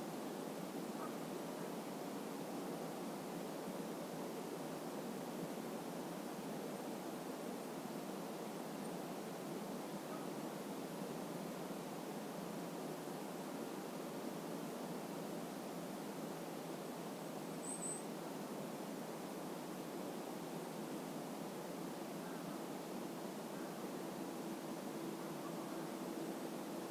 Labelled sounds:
Greylag Goose (Anser anser)
- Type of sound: flight call